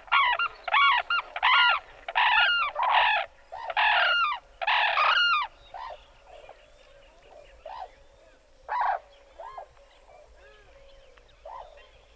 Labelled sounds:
Sarus Crane (Antigone antigone)
- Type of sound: call